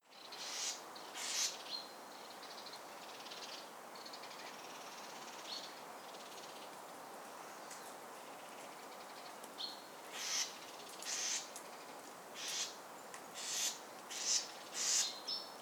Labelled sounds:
Krüper's Nuthatch (Sitta krueperi)
- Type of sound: alarm call
- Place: Pozantı, Adana, Turkey
- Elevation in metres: 1700
- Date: 2020-12-17 11:15
- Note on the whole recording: High-pass filtered (750 Hz, 6dB). d-100 + em172 stereo clippy